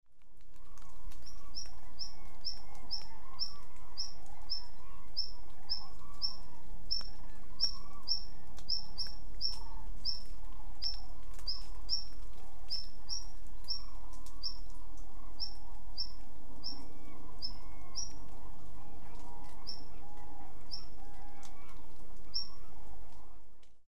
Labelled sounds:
Black Redstart (Phoenicurus ochruros)
- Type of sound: call
- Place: Akcja Siemianowka Bird Ringing Station (near Siemianowka), Podlaskie Voivodeship, Poland
- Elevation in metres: 150
- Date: 2020-10-09 05:30